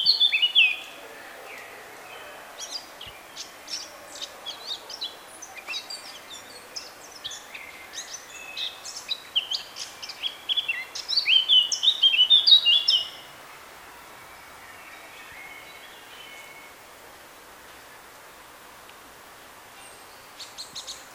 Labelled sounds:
Eurasian Blackcap (Sylvia atricapilla)
- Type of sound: song